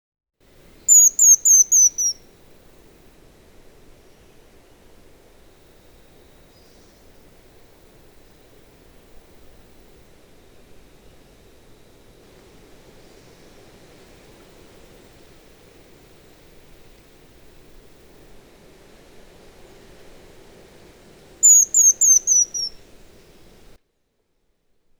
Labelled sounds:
Pin-tailed Manakin (Ilicura militaris)
- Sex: female
- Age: adult
- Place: Poções/Bahia, Brazil
- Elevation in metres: 1100
- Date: 2022-10-09 08:45